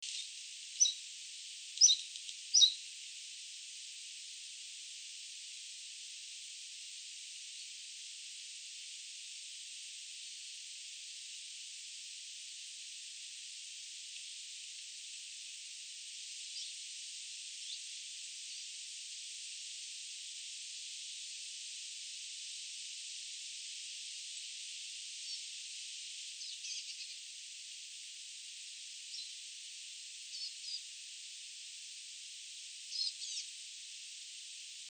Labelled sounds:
Common Chiffchaff (Phylloscopus collybita)
- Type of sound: call
- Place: augsburg-siebentischwald-ehem. behringer hof, Germany
- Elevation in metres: 500
- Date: 2016-10-14 12:30
- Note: in mixed forest -- this "sound was trapped-session" ...i tried to record "flight calls" -- i fastend some days, for this my 'sennheisser ME 67' >upright < 4 m high.. in a snag-tree. -- all other "non-flight-call" birds were perched also very close to the recorder. >> ...sorry, the sounds of these 'perched birds are even so rather poor', cause the sennheisser ME 67 has pick-up pattern "super-cardioid/lobe"